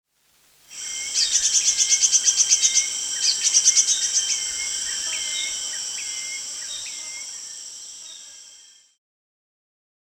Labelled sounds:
Crimson Sunbird (Aethopyga siparaja)
- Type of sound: call
- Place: Mostyn Estate, Sabah, Borneo, Malaysia
- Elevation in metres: 100